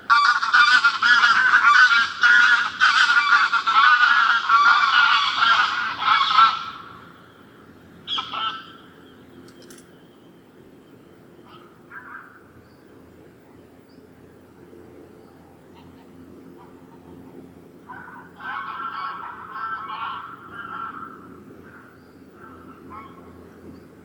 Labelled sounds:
Greylag Goose (Anser anser)
- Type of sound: flight call